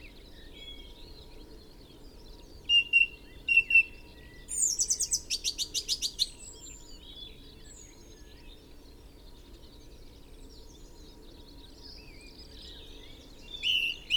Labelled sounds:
Song Thrush (Turdus philomelos)
- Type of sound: song